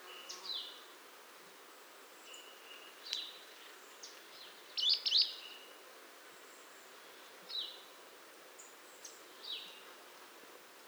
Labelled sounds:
Northern Tufted Flycatcher (Mitrephanes phaeocercus)
- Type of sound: call